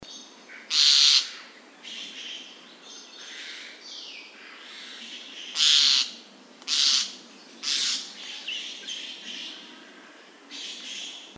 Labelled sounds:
Red-billed Starling (Spodiopsar sericeus)
- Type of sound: call
- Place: Dongzhai Nature Reserve (disused road through forest), Henan Province, China
- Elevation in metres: 280
- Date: 2014-06-16 09:41
- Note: Although these calls are very corvid-like, I saw the birds well making them. They were nesting nearby. Same birds as on XC183000